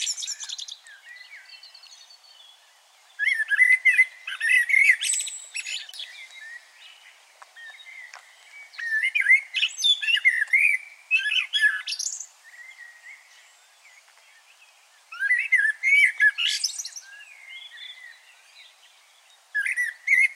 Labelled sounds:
Common Blackbird (Turdus merula)
- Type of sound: song